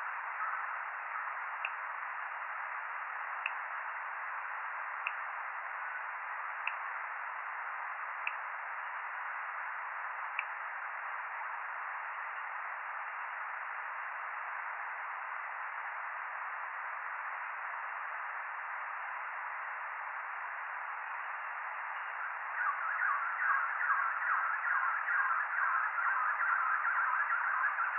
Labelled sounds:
Chestnut Wood Quail (Odontophorus hyperythrus)
- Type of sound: call